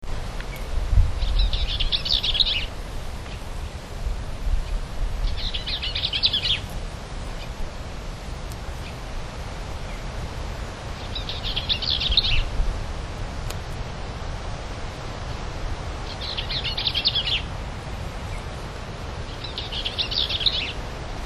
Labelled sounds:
Bell's Vireo (Vireo bellii)
- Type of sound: song
- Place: Sumner Lake State Park, De Baca County, New Mexico, United States
- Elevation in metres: 1280
- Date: 2011-08-05